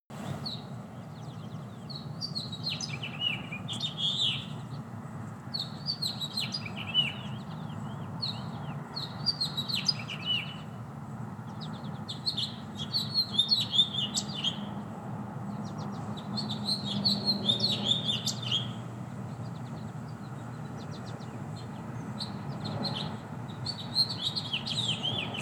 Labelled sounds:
House Finch (Haemorhous mexicanus)
- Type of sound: song
- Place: Milton, Regional Municipality of Halton, Ontario, Canada
- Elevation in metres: 200
- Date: 2020-07-20 05:30
- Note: Unknown bird that wakes me up every morning and would like to identify